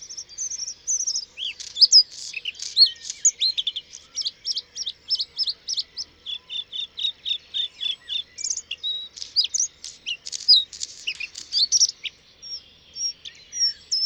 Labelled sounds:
Bluethroat (Luscinia svecica)
- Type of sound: song